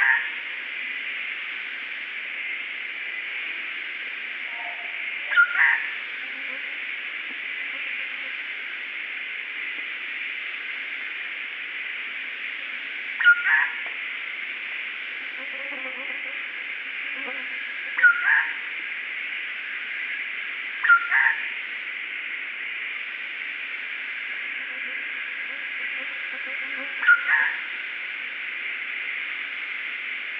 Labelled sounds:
Bornean Treepie (Dendrocitta cinerascens)
- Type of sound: call